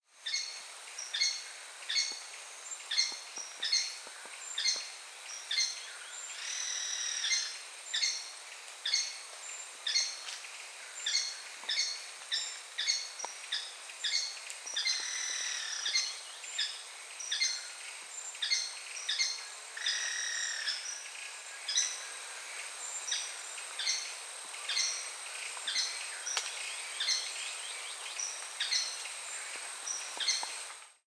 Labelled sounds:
White-bellied Tody-Tyrant (Hemitriccus griseipectus)
- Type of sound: call
- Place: Cristalino Lodge, Alta Floresta, Mato Grosso, Brazil
- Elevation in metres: 240
- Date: 2012-03-18 09:00
- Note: Along Rocky trail